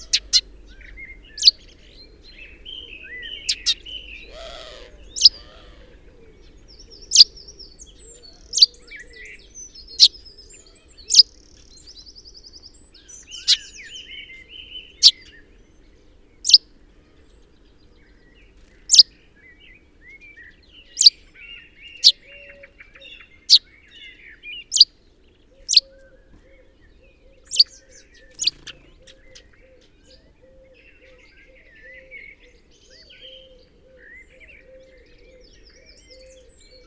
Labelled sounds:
Eurasian Tree Sparrow (Passer montanus)